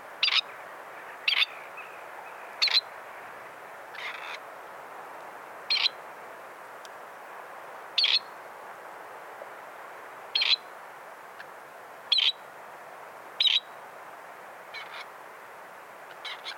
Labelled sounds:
Grey Partridge (Perdix perdix)
- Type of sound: call